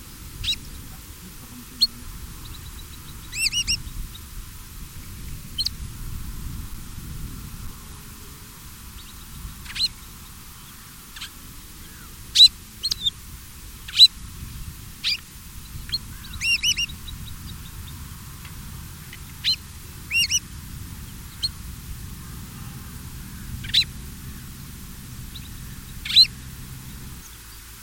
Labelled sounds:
White-rumped Snowfinch (Onychostruthus taczanowskii)